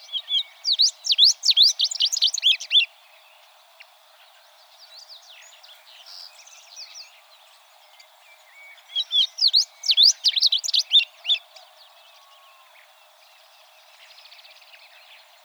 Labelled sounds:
Tropeiro Seedeater (Sporophila beltoni)
- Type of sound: song